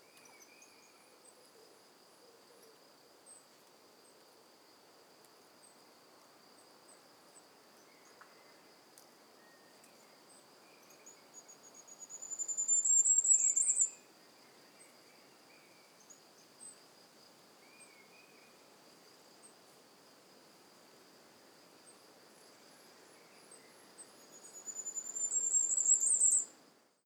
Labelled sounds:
Common Firecrest (Regulus ignicapilla)
- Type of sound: song